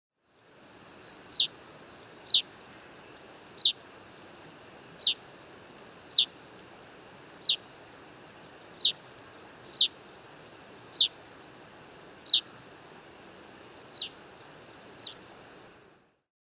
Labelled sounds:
Russet Sparrow (Passer cinnamomeus)
- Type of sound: call
- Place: Overa, Jammu and Kashmir, India
- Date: 2019-06-25 9:18